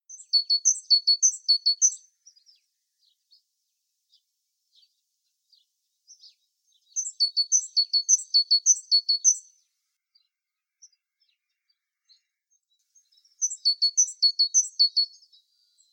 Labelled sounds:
Great Tit (Parus major)
- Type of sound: song
- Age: adult
- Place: Kupina, Općina Oprisavci, Brodsko-posavska županija, Croatia
- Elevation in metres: 80
- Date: 2021-04-01 11:00